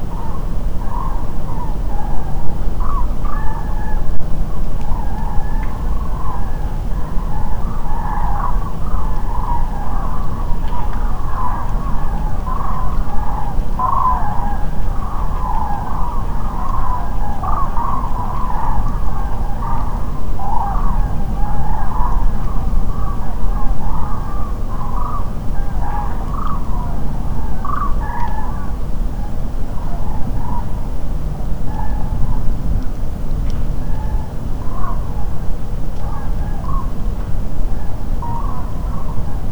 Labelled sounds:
Common Crane (Grus grus)
- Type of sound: nocturnal flight call